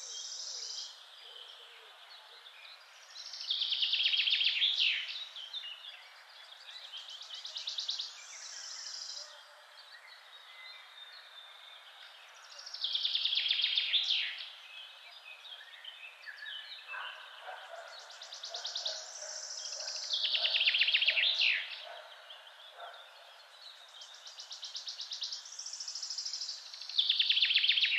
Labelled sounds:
Common Chaffinch (Fringilla coelebs)
- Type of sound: song